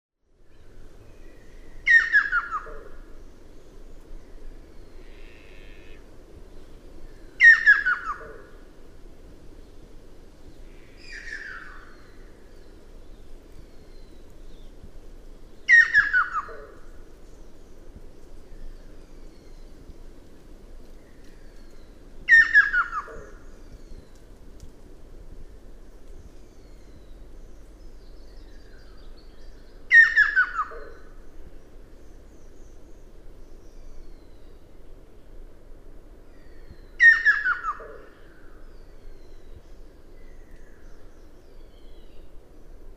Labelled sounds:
Giant Coua (Coua gigas)
- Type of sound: song
- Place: Zombitse-Vohibasia National Park, Toliara, Madagascar
- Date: 2012-10-19 09:00